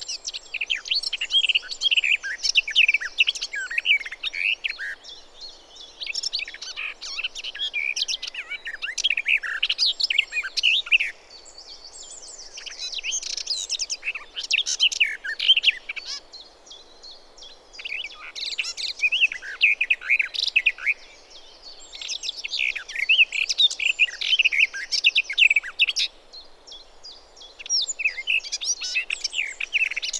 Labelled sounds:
Garden Warbler (Sylvia borin)
- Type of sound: song